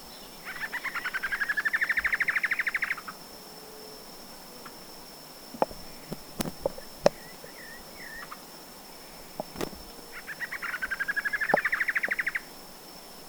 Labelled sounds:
Pectoral Antwren (Herpsilochmus pectoralis)